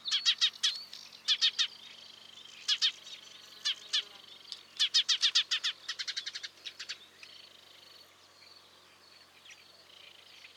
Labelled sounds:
Eurasian Tree Sparrow (Passer montanus)
- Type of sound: call